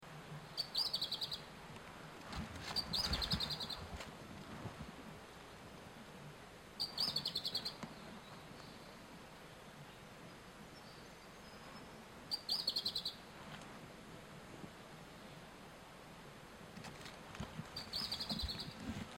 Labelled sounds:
Pink Robin (Petroica rodinogaster)
- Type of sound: song
- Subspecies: inexpectata
- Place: Wirrawilla Rainforest walk, Toolangi, Victoria, Australia
- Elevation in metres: 650
- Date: 2016-01-03 12:00
- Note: A male calling from a tree in a rainforest gully